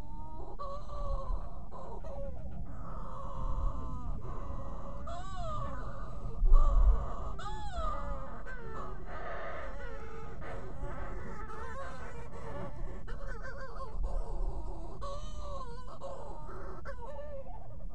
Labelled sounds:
Yelkouan Shearwater (Puffinus yelkouan)